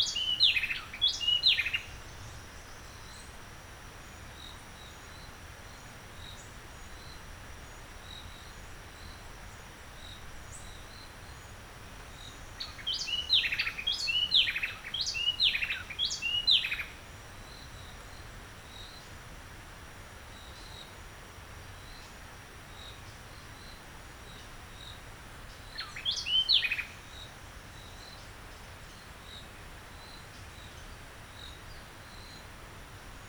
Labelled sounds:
Bay Wren (Cantorchilus nigricapillus)